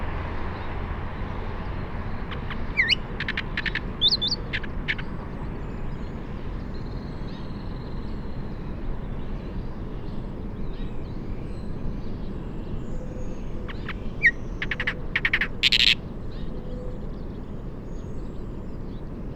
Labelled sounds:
Chilean Mockingbird (Mimus thenca)
- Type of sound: song
- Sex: male
- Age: adult
- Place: Humedal de Mantagua, Valparaiso, Región de Valparaíso, Chile
- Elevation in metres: 10
- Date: 2023-05-21 08:00